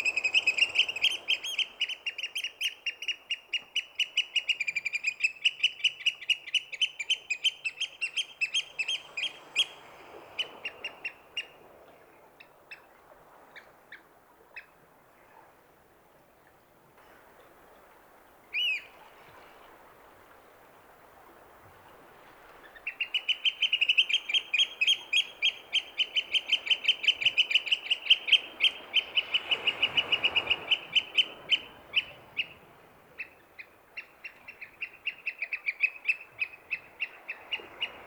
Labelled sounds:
Eurasian Oystercatcher (Haematopus ostralegus)
- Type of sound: call